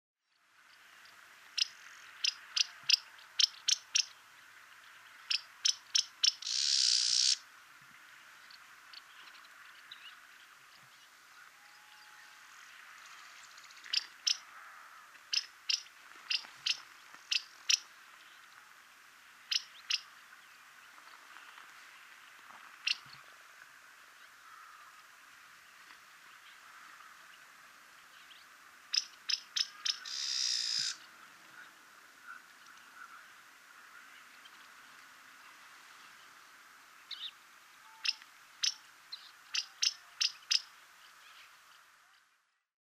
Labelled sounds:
Ethiopian Cisticola (Cisticola lugubris)
- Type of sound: song
- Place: Sanetti Plateau, Bale mountains, Ethiopia
- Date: 2015-12-10 6:30